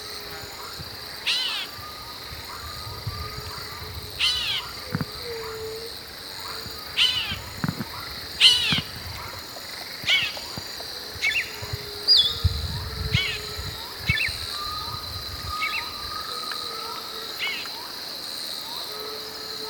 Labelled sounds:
Golden-winged Cacique (Cacicus chrysopterus)
- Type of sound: call, song
- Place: Campito, San Carlos del Apa, Concepción, Paraguay
- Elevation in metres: 320
- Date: 2014-09-15 17:00